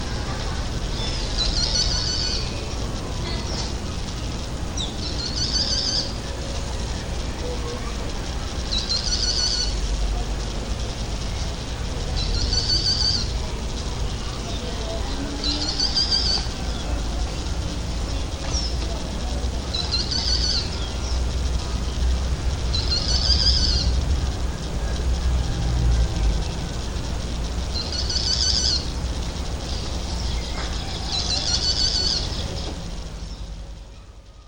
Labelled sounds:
Boat-billed Flycatcher (Megarynchus pitangua)
- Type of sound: song
- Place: Chivacoa, Bruzual, Yaracuy, Venezuela
- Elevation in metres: 300
- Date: 2015-10-23 15:30
- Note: La grabación no fue cortada, dosel, día nublado